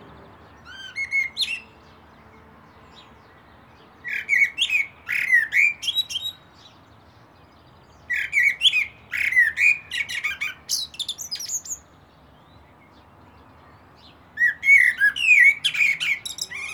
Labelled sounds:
Common Blackbird (Turdus merula)
- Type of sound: song